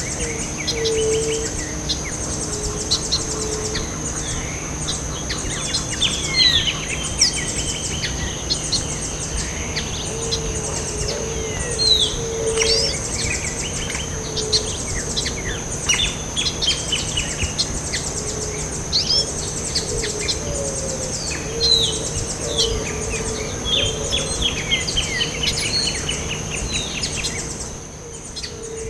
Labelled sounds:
Hooded Siskin (Spinus magellanicus)